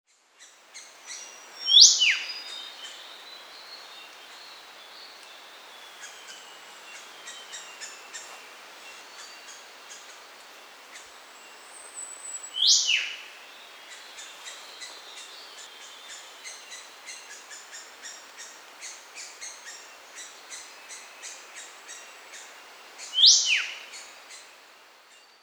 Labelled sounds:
Maroon-backed Whistler (Coracornis raveni)
- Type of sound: song
- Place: Lore Lindu National Park, Sulawesi, Indonesia
- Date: 2007-09-29